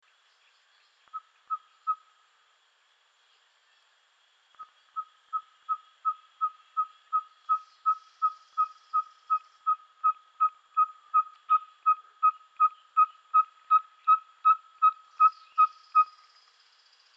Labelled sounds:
Ferruginous Pygmy Owl (Glaucidium brasilianum)
- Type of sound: song
- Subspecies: ucayalae
- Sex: male
- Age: adult
- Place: Laney Rickman Nature Reserve, Beni Department, Bolivia
- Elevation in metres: 150
- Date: 2021-11-09 08:24
- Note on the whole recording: in response to playback; interval shortened at 0:18; shortened at 2:16